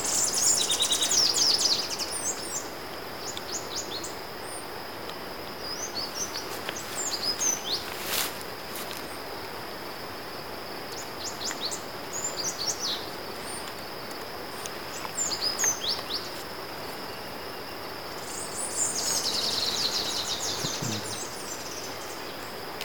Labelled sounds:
Dusky-headed Brushfinch (Atlapetes fuscoolivaceus)
- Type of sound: song